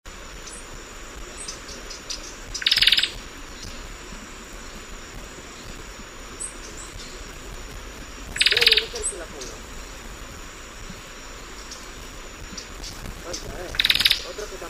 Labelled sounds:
Bay Wren (Cantorchilus nigricapillus)
- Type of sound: song
- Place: El canon del Rio Claro, Antioquia, Colombia
- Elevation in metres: 300
- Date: 2012-09-07 07:45